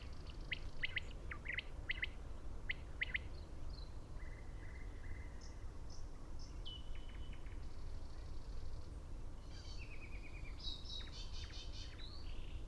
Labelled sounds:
Common Quail (Coturnix coturnix)
- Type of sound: song